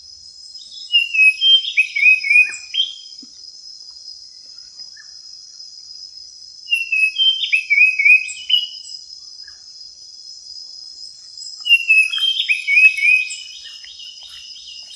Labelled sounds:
Orange Ground Thrush (Geokichla gurneyi)
- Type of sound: song
- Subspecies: gurneyi
- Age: adult
- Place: Marutswa Forest, Bulwer, KwaZulu-Natal, South Africa
- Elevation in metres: 1500
- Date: 2020-11-24 08:30